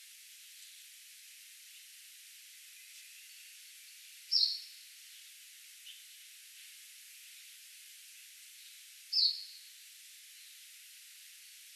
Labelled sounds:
House Sparrow (Passer domesticus)
- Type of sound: song